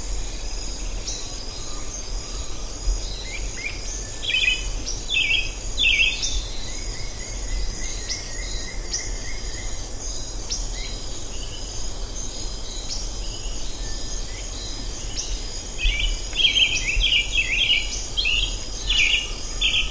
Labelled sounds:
Black-billed Thrush (Turdus ignobilis)
- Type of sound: song